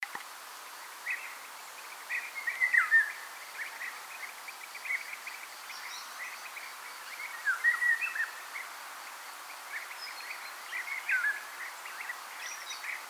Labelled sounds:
European Bee-eater (Merops apiaster)
- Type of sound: call
- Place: Pont-Saint-Esprit, Gard, Occitanie, France
- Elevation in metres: 80
- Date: 2017-08-03 17:00